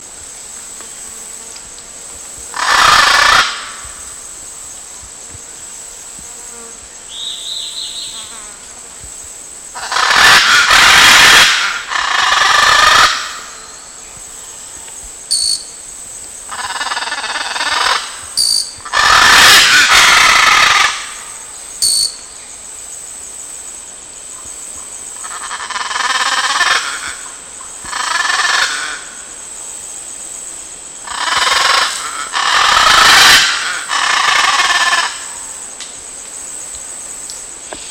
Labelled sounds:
Blue-and-yellow Macaw (Ara ararauna)
- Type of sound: call
- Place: Caño Colorado, Monagas 0 -, Venezuela
- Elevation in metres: 20
- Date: 1994-05-22